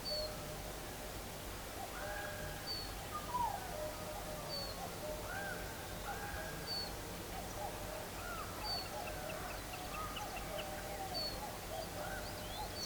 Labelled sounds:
Common Chiffchaff (Phylloscopus collybita)